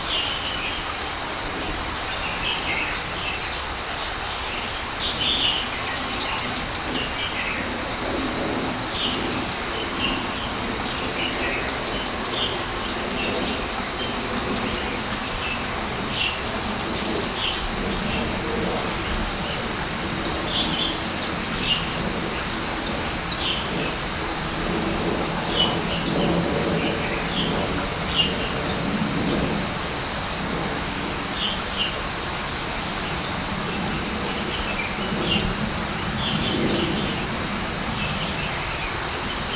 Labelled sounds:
Hartert's Leaf Warbler (Phylloscopus goodsoni)
- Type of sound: call